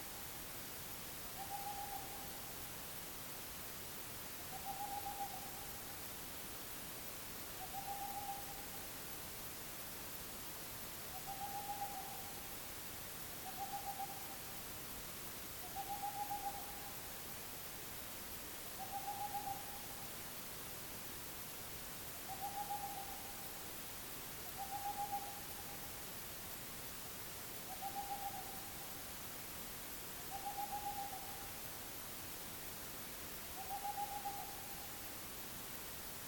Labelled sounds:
Boreal Owl (Aegolius funereus)
- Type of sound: song